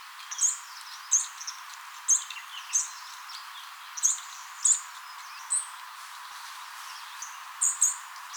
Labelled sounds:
Eurasian Nuthatch (Sitta europaea)
- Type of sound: call
- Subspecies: asiatica
- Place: Baikal Ringing Station, Tankhoy, Irkutsk, Russian Federation
- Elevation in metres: 440
- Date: 2018-06-06 13:51